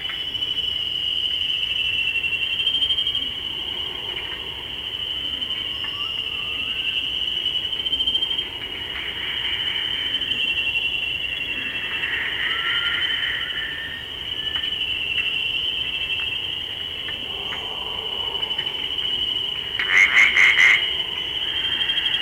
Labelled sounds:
Band-tailed Guan (Penelope argyrotis)
- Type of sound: song